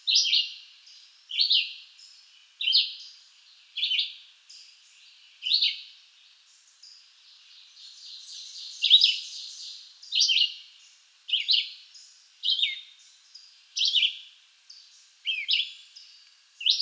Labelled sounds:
Red-eyed Vireo (Vireo olivaceus)
- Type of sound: song